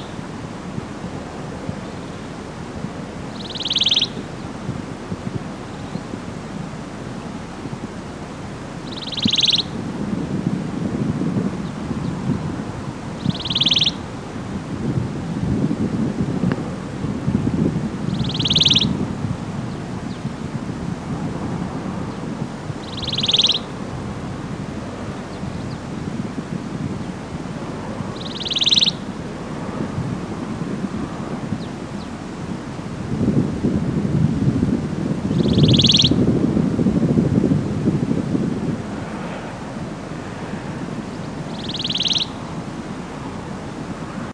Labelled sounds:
Wailing Cisticola (Cisticola lais)
- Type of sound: song